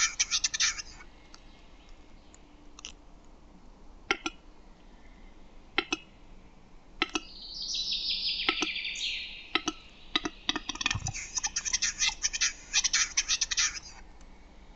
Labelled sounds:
Western Capercaillie (Tetrao urogallus)